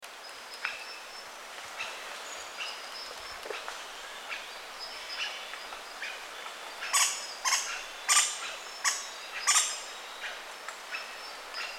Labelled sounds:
Pale-billed Woodpecker (Campephilus guatemalensis)
- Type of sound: call
- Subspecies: regius
- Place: La Bajada, San Blas, Nayarit, Mexico
- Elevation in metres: 280
- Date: 2015-04-08 09:49